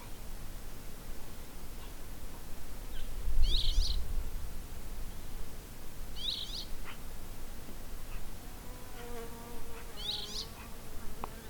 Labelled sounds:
Rock Sparrow (Petronia petronia)
- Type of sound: call